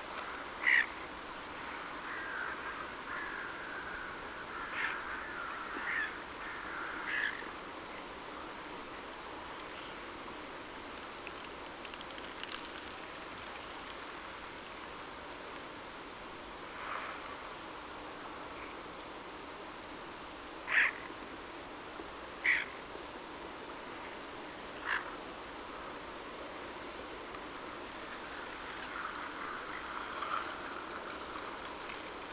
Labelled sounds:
Smew (Mergellus albellus)
- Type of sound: alarm call